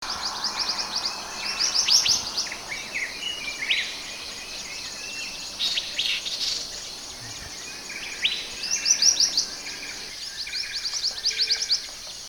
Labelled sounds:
Scarlet Minivet (Pericrocotus speciosus)
- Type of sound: call
- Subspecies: flammifer
- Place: Banding Dam area, Perak, Malaysia
- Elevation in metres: 325
- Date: 2010-07-17 07:30